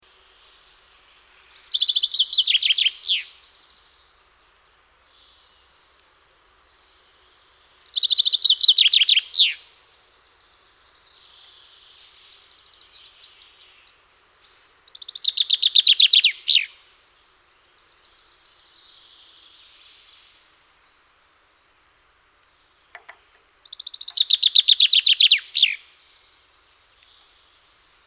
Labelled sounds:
Common Chaffinch (Fringilla coelebs)
- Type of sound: song
- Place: Forest near Rannapungerja, Estonia
- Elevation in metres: 50
- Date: 2012-04-30 14:00